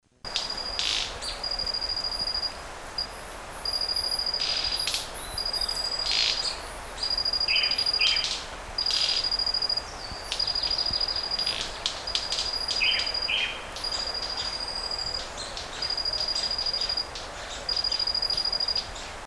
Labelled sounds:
White-bearded Manakin (Manacus manacus)
- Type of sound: song
- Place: Estacao Ecologica de Jatai - Luis Antonio, Sao Paulo State, Brazil
- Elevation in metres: 651